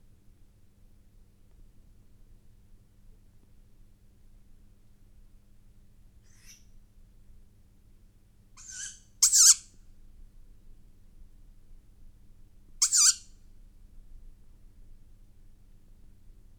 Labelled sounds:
Tawny Owl (Strix aluco)
- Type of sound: call
- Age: juvenile
- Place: Ryedale District (near Helperthorpe), North Yorkshire, England, United Kingdom
- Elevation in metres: 80
- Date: 2012-07-12 22:52